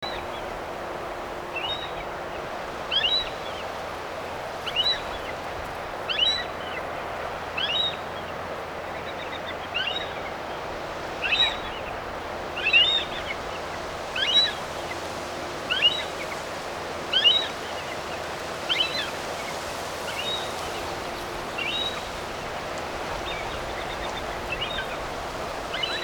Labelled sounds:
Western Marsh Harrier (Circus aeruginosus)
- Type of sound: call
- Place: Saintes-Maries-de-la-Mer, Bouches-du-Rhone, Provence-Alpes-Côte d'Azur, France
- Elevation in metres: 0
- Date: 1993-12-14 16:30